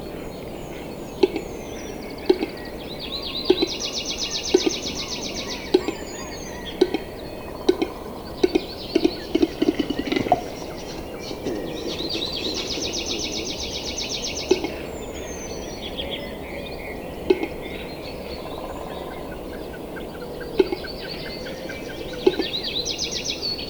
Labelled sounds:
Western Capercaillie (Tetrao urogallus)